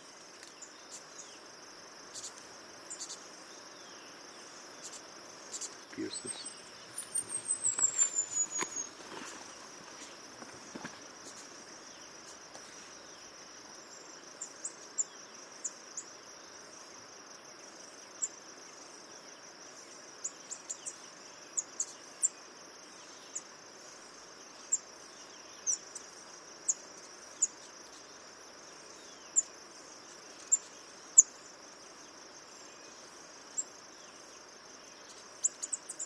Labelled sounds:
Golden-eyed Flowerpiercer (Diglossa glauca)